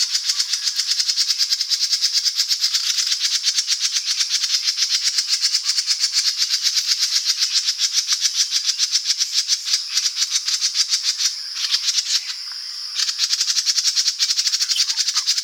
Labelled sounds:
Little Spiderhunter (Arachnothera longirostra)
- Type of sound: alarm call
- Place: Phu Foi Lom, National Park, Tambon Thap Kung, Amphoe Nong Saeng, Chang Wat Udon Thani, Thailand
- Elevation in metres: 550
- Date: 2018-05-02 09:00